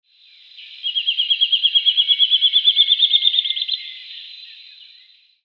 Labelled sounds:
Rufous Gnateater (Conopophaga lineata)
- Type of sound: song
- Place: PN Iguazu-Yacaratia, Misiones, Argentina
- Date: 1989-11-08